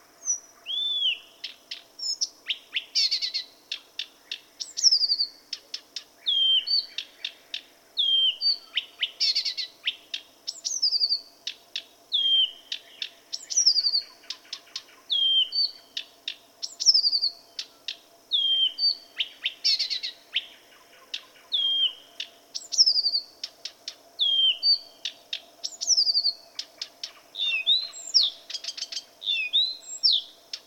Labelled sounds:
Blyth's Reed Warbler (Acrocephalus dumetorum)